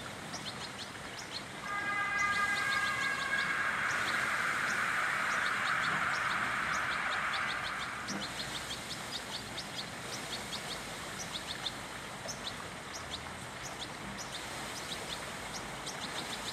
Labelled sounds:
European Goldfinch (Carduelis carduelis)
- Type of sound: begging call